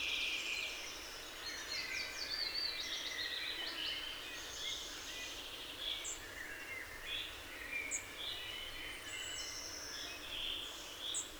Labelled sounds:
Red-breasted Flycatcher (Ficedula parva)